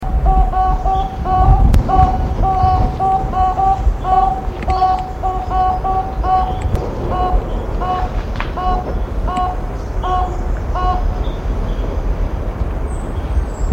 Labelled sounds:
Toucan Barbet (Semnornis ramphastinus)
- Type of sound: call, song
- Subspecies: ramphastinus
- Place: Mindo area, Ecuador
- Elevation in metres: 1800
- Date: 1999-10-03 09:00